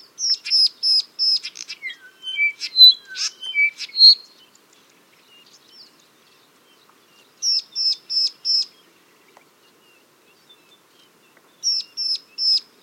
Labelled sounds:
Wing-snapping Cisticola (Cisticola ayresii)